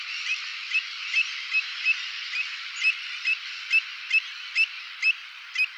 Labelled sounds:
Pied Avocet (Recurvirostra avosetta)
- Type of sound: alarm call, flight call
- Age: adult
- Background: Black-headed Gull (Chroicocephalus ridibundus), Thalasseus sandvicensis (hundreds), Ichthyaetus melanocephalus (tens)
- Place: Barbâtre, Vendée, Pays de la Loire, France
- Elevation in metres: 0
- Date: 2020-06-29 07:00